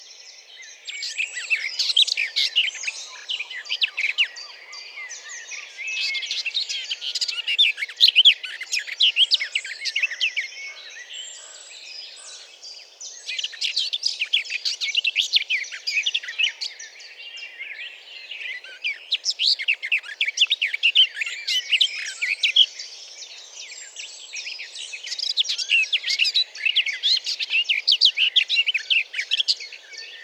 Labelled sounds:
Garden Warbler (Sylvia borin)
- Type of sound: song
- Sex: male
- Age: adult
- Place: Hersfeld-Rotenburg (near Wildeck), Kassel, Hessen, Germany
- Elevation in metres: 220
- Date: 2022-06-01 05:30